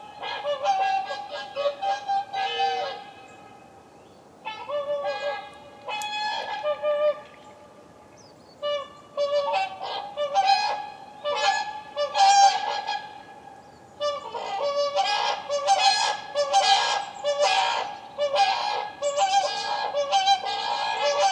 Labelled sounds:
Whooper Swan (Cygnus cygnus)
- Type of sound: call